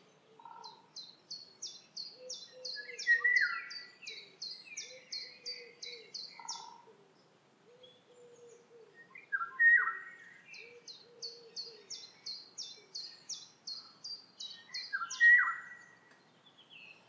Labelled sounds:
Eurasian Golden Oriole (Oriolus oriolus)
- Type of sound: song
- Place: Oder-Spree (near Storkow (Mark)), Brandenburg, Germany
- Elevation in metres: 40
- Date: 2021-05-15 09:10